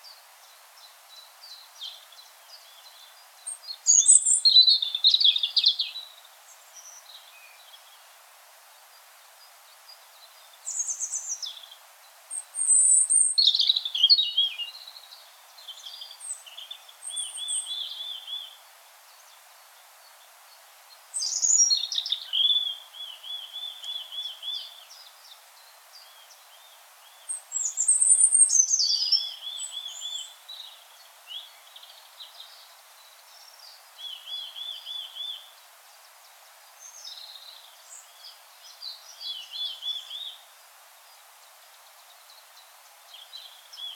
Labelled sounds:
European Robin (Erithacus rubecula)
- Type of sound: song